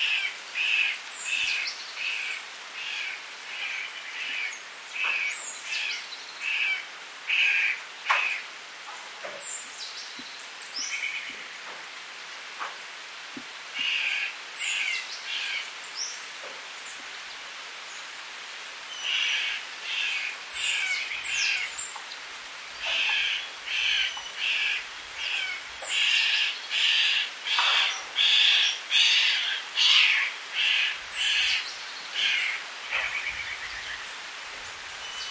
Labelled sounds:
Yellow-headed Caracara (Milvago chimachima)
- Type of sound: alarm call